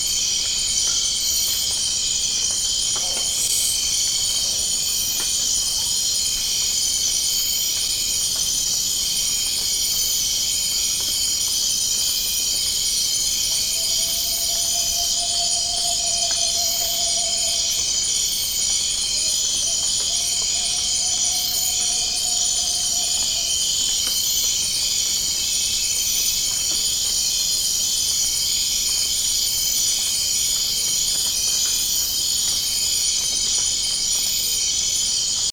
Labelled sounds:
Tawny-bellied Screech Owl (Megascops watsonii)
- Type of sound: song